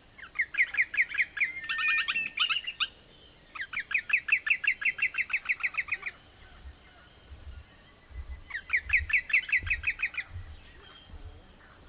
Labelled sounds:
Dusky Antbird (Cercomacroides tyrannina)